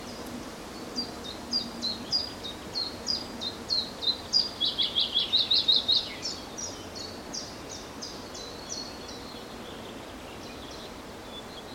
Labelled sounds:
Common Chiffchaff (Phylloscopus collybita)
- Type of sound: aberrant, song
- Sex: male
- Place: Locquignol, Nord, Hauts-de-France, France
- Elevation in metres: 160
- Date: 2020-05-28 11:00
- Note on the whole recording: Mélange des chants Véloce/Fitis !